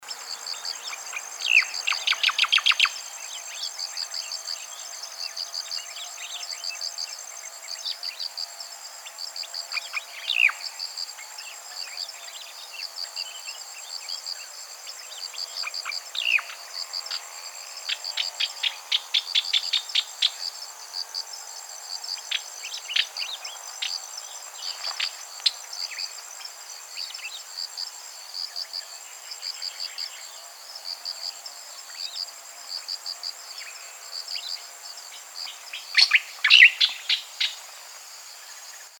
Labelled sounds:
Striated Grassbird (Megalurus palustris)
- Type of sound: song
- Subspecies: palustris
- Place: Mt Ijen access road, Kabupaten Banyuwangi, Jawa Timur, Indonesia
- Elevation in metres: 1000
- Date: 2019-02-21 11:19